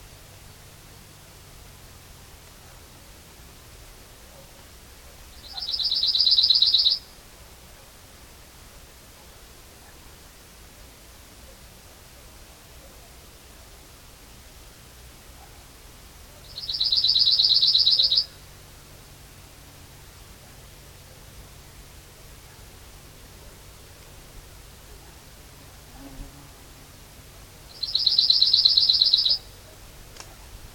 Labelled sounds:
Cirl Bunting (Emberiza cirlus)
- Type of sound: song